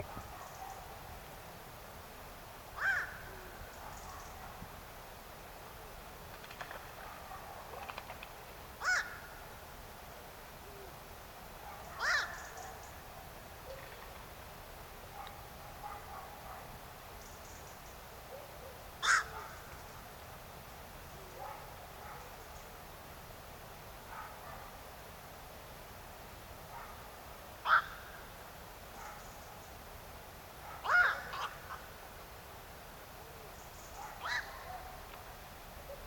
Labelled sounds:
Black-crowned Night Heron (Nycticorax nycticorax)
- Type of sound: flight call
- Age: adult
- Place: Vega de Toledo (near Burujón), Toledo, Castilla-La Mancha, Spain
- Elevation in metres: 420
- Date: 2020-12-18 18:30
- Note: Group of birds going to a roost, flying over me and over Tajo river